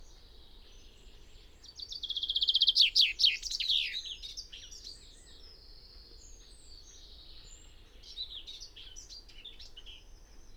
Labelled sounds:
Common Chaffinch (Fringilla coelebs)
- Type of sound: song
- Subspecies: coelebs
- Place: Ryedale District (near East Lutton), North Yorkshire, England, United Kingdom
- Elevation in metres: 90
- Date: 2020-05-20 07:48